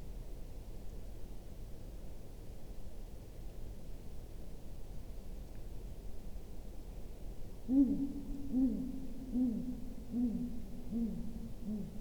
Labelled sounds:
Great Grey Owl (Strix nebulosa)
- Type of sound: song